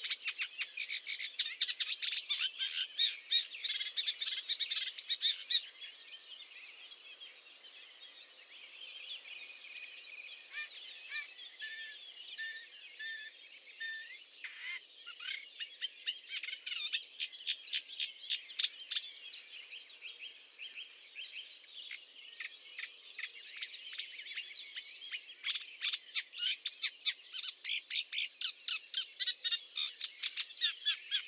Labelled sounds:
Eurasian Reed Warbler (Acrocephalus scirpaceus)
- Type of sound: song